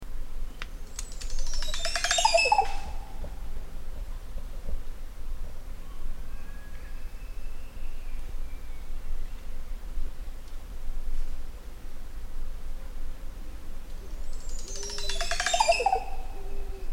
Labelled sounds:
Olive Oropendola (Psarocolius bifasciatus)
- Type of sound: song
- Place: Fazenda Fartura, Santana do Araguaia, Pará, Brazil
- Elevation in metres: 190
- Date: 2022-05-29 07:09